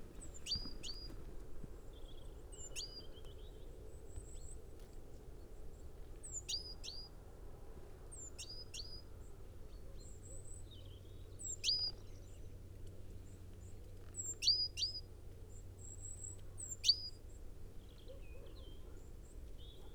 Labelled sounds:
Great Tit (Parus major)
- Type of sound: song
- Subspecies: newtoni
- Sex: male
- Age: adult
- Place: Ryedale District (near Helperthorpe), North Yorkshire, England, United Kingdom
- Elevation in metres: 80
- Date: 2023-02-05 07:09